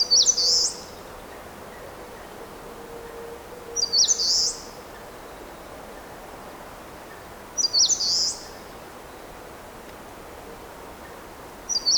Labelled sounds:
Eastern Crowned Warbler (Phylloscopus coronatus)
- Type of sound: call